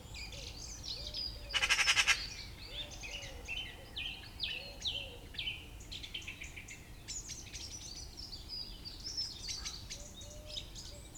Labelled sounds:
Eurasian Magpie (Pica pica)
- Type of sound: call